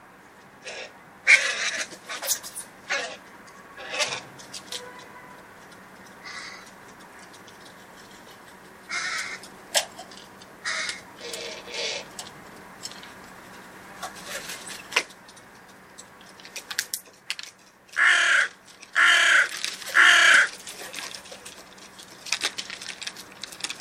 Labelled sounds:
Hooded Crow (Corvus cornix)
- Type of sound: begging call, call, subsong
- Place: Berlin-Kreuzberg, Germany
- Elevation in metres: 40
- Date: 2022-09-01 07:42